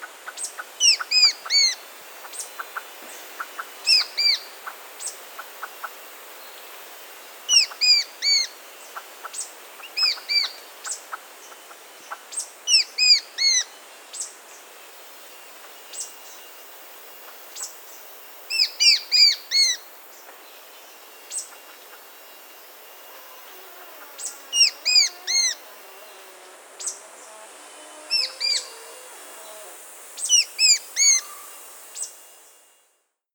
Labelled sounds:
White-flanked Antwren (Myrmotherula axillaris)
- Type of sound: call
- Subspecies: albigula
- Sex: female, male
- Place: Pipeline Road, Colon, Panama
- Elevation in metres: 100
- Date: 2019-01-30 11:00